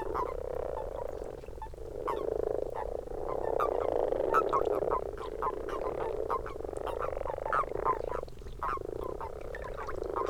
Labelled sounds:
Common Frog (Rana temporaria)
- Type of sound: advertisement call